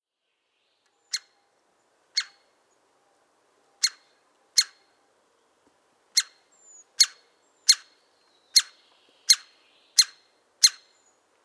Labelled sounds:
Eurasian Three-toed Woodpecker (Picoides tridactylus)
- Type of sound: call
- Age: juvenile
- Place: Graun im Vinschgau, Bolzano, Trentino-Alto Adige/Südtirol, Italy
- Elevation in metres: 1900
- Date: 2012-06-23 12:00